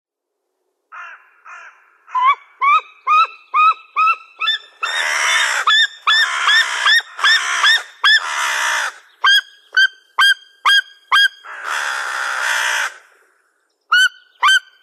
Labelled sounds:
White-tailed Eagle (Haliaeetus albicilla)
- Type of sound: alarm call
- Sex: female
- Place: Saunja, Noarootsi Parish, Lääne maakond, Estonia
- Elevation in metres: 0
- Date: 2016-03-15 09:08
- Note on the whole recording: Female defends eggs against a crow. Recorded from webcam White-tailed eagle (Merikotkas), Saunja bay, Lääne County, Estonia